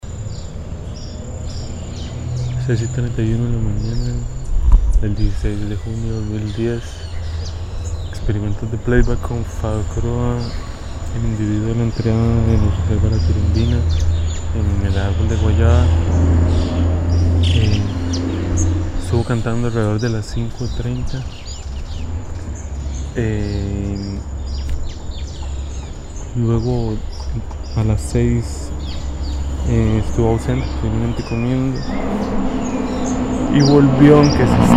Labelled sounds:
Scaly-breasted Hummingbird (Phaeochroa cuvierii)
- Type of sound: song
- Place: La Tirimbina Biological Station, La Virgen de Sarapiqui, Heredia, Costa Rica
- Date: 2010-06-16 6:40